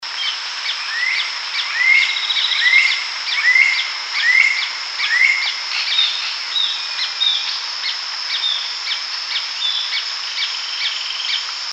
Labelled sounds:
Red-billed Woodcreeper (Hylexetastes perrotii)
- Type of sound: song
- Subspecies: perrotii
- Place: Km85 road off BR-174 north of Manaus, AM, Brazil
- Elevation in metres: 120
- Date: 2006-02-03 10:30
- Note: Also alarm call at 5.7s